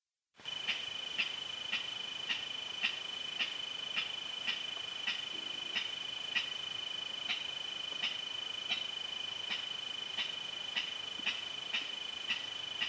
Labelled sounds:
Ridgway's Rail (Rallus obsoletus)
- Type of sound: song
- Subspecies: yumanensis
- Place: Big Sandy River, Mohave County, Arizona, United States
- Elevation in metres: 550
- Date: 2017-05-17 19:40
- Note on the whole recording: High pass filter ran and amplified in audacity